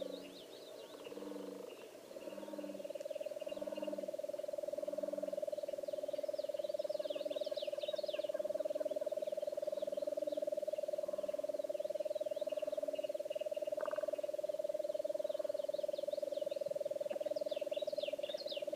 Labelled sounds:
Lesser Nighthawk (Chordeiles acutipennis)
- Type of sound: song